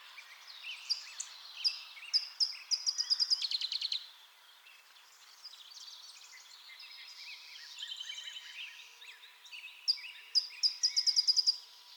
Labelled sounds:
California Towhee (Melozone crissalis)